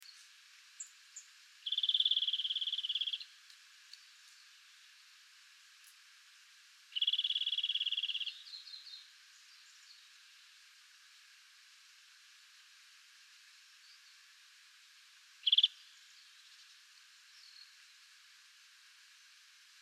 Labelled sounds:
Bridled Titmouse (Baeolophus wollweberi)
- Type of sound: call, song
- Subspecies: phillipsi
- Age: adult
- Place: South Fork Cave Creek Canyon, Chiricahua Mountains, Cochise County, Arizona, United States
- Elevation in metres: 1500
- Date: 2020-04-16 08:49
- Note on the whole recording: from 15 m up in a silverleaf oak; interval shortened at 3:03, when high in another oak giving a different song type